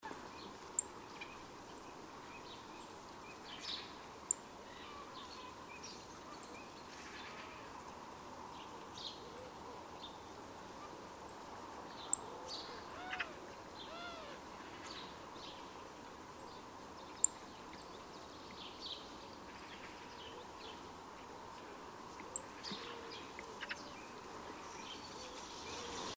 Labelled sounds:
Song Thrush (Turdus philomelos)
- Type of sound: call
- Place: Estany d'Ivars-Vilasana, El Pla d'Urgell, Catalunya, Spain
- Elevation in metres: 240
- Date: 2023-01-02 10:00